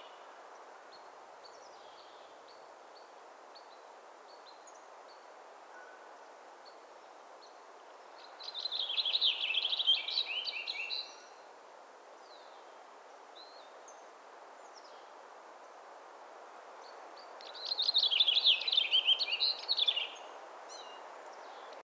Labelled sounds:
Cassin's Finch (Haemorhous cassinii)